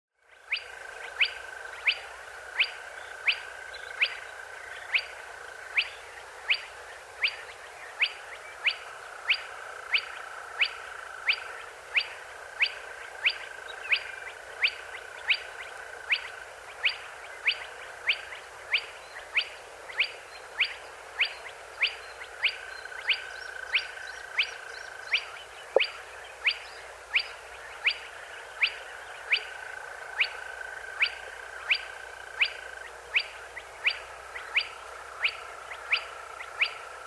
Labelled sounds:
Spotted Crake (Porzana porzana)
- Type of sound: call
- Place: Turaŭ, Žytkavicki rajon, Homieĺskaja voblasć, Belarus
- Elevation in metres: 120
- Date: 2018-05-03 21:30
- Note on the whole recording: Gryllotalpa gryllotalpa also in background